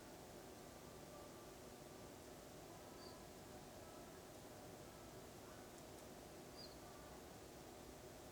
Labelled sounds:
Eurasian Coot (Fulica atra)
- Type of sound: flight call, nocturnal flight call
- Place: Wijk bij Duurstede, Utrecht, Netherlands
- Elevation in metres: 4
- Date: 2020-03-25 0:31
- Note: Nocturnal migration. Recorded from backyard. Olympus LS12 with 2 Primo EM172 mics. ID: see e.g. XC387932